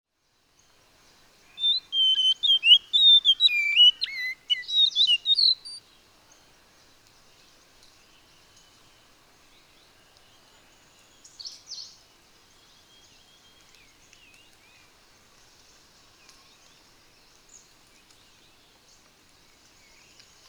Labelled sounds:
Blue Whistling Thrush (Myophonus caeruleus)
- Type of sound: song
- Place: Tungnath, Uttarakhand, India
- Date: 2019-04-21 5:42